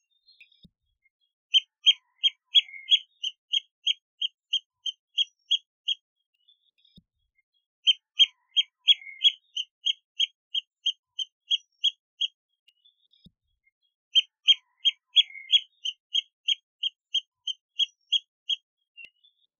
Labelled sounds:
Pearl Kite (Gampsonyx swainsonii)
- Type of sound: aberrant
- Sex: male
- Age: adult
- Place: Taratara, Venezuela
- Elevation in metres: 40
- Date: 2021-02-28 09:00